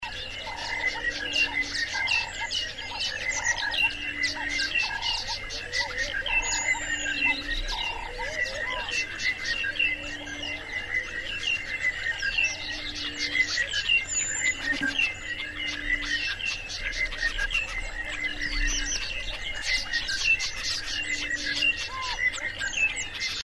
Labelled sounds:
Common Buttonquail (Turnix sylvaticus)
- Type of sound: call
- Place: Mashatu Game Reserve, Botswana
- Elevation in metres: 588
- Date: 2009-02-18 07:30
- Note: Booming call by female